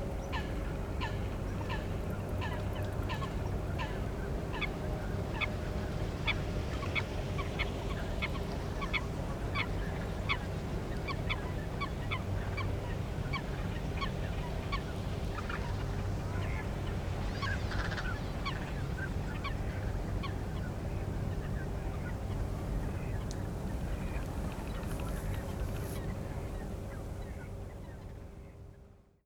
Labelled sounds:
Northern Pintail (Anas acuta)
- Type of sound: nocturnal flight call